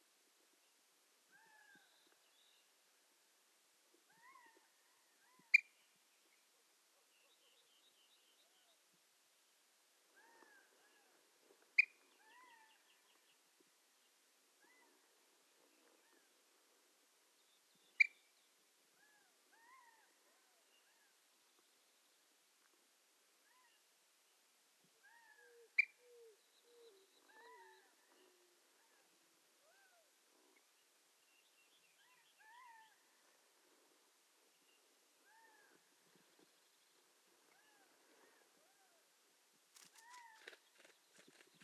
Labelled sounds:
Ash-throated Flycatcher (Myiarchus cinerascens)